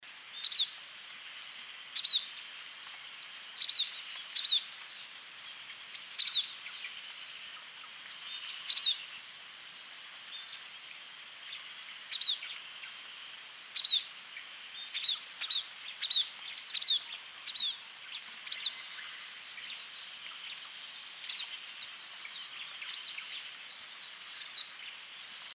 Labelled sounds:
White-headed Munia (Lonchura maja)
- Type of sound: call
- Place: North Siberut, Kepulauan Mentawai, West Sumatra, Indonesia
- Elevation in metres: 50
- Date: 2019-08-26 08:02